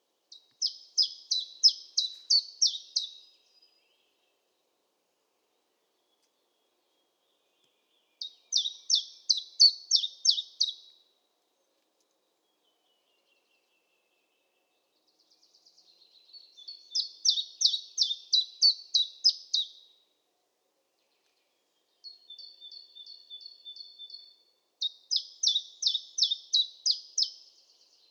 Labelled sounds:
Iberian Chiffchaff (Phylloscopus ibericus)
- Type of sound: song, alternate song, mixed song
- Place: Fontainebleau, Seine-et-Marne, Île-de-France, France
- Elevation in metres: 130
- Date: 2020-05-12 06:00